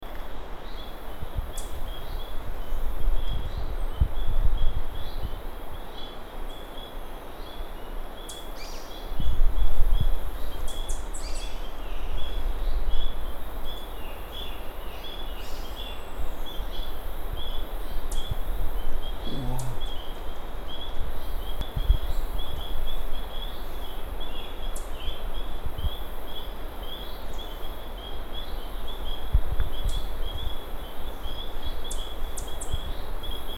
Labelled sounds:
Multicolored Tanager (Chlorochrysa nitidissima)
- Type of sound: call
- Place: Santuario Otun-Quimbaya, Perreira, Tolima, Colombia
- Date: 2008-02-13 08:05
- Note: What a bird, this male! It was not in a flock, all tick calls are his. Continuously upside-down hanging on Cecropia leaves, a stunner!